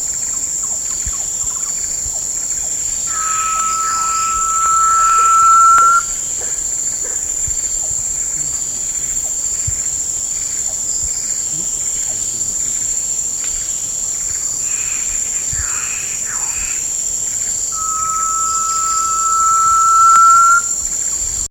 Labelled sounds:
Garnet Pitta (Erythropitta granatina)
- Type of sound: song
- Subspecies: granatina
- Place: Malaysia